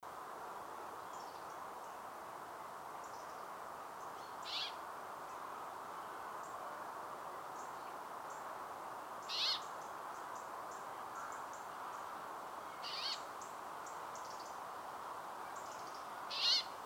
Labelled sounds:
Brambling (Fringilla montifringilla)
- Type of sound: call
- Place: Lexmond, Vijfheerenlanden, Zuid-Holland, Netherlands
- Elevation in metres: 0
- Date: 2019-10-19 10:15
- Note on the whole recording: The bird landed in a tree, called several times and then flew away. It gave the characteristic 'kjep"-call but also (especially when flying away) the Chaffinch-like 'tjup'-calls